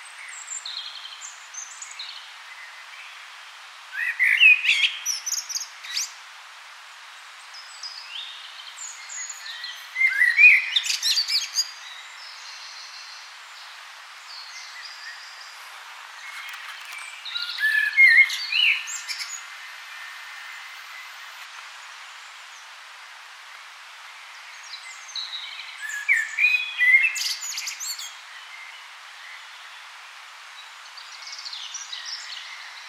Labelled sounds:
Common Blackbird (Turdus merula)
- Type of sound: song